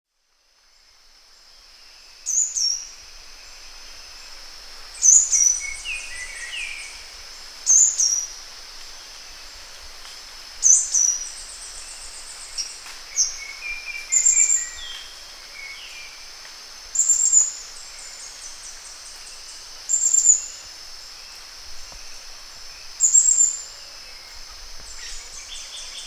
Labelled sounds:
Philippine Hanging Parrot (Loriculus philippensis)
- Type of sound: call
- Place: Hamut, Baliuag, Sierra Madre Mountains, Luzon, Philippines
- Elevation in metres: 800